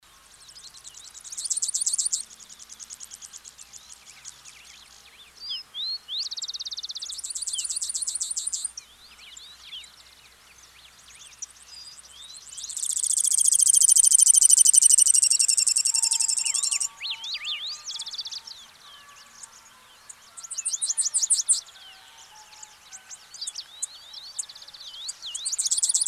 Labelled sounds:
Grassland Yellow Finch (Sicalis luteola)
- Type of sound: song
- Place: Tablas Monte, Cochabamba, Bolivia
- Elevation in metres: 2700
- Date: 2000-02-13 08:30